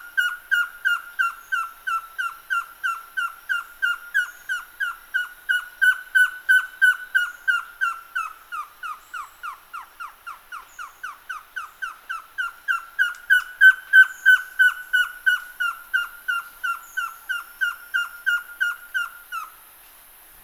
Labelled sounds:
Buff-throated Woodcreeper (Xiphorhynchus guttatus)
- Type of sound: call